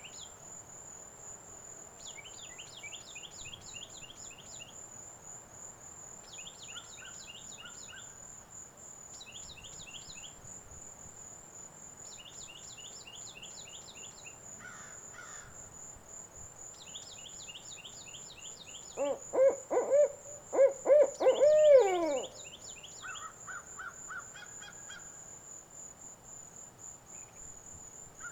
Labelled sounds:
Barred Owl (Strix varia)
- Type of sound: call